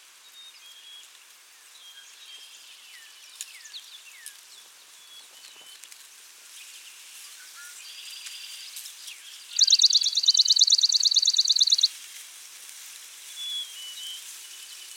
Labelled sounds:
Swamp Sparrow (Melospiza georgiana)
- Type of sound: song